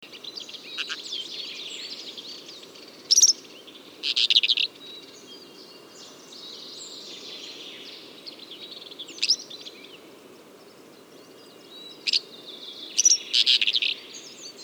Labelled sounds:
Eastern Black-eared Wheatear (Oenanthe melanoleuca)
- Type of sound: call, song
- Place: Manavgat, Antalya Province, Turkey
- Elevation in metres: 500
- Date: 2000-05-14 07:30